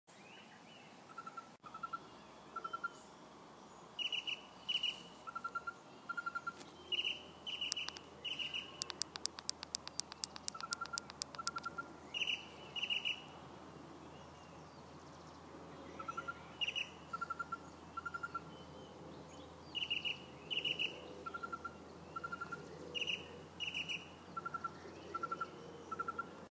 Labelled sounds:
Greater Racket-tailed Drongo (Dicrurus paradiseus)
- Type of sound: call
- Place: Karnala Bird Sanctuary, Raigad, Maharashtra, India
- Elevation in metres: 260
- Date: 2015-06-13 08:00